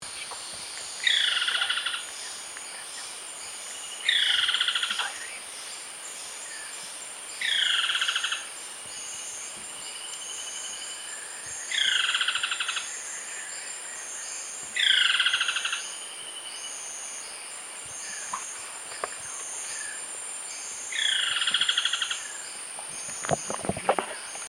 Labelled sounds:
Collared Trogon (Trogon collaris)
- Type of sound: call
- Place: Cristalino Jungle Lodge-Pocinha, Alta Floresta, Mato Grosso, Brazil
- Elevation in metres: 260
- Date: 2018-10-17 16:00